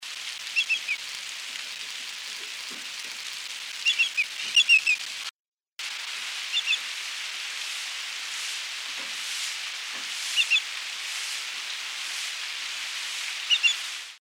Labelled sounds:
Greater Yellowlegs (Tringa melanoleuca)
- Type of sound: Calls (C)
- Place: São Gabriel da Cachoeira, Amazonas, Brazil
- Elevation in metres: 70
- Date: 1998-12-21